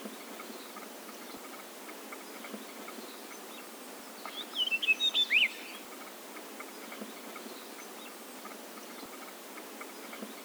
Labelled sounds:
Common Rock Thrush (Monticola saxatilis)
- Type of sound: song